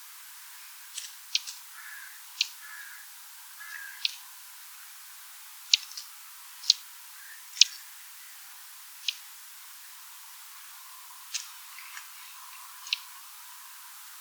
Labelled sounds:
Dusky Warbler (Phylloscopus fuscatus)